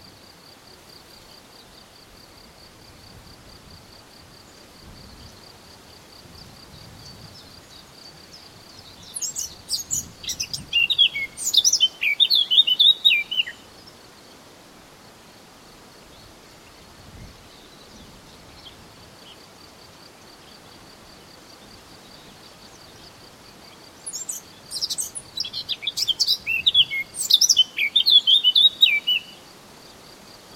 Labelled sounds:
Eurasian Blackcap (Sylvia atricapilla)
- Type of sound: song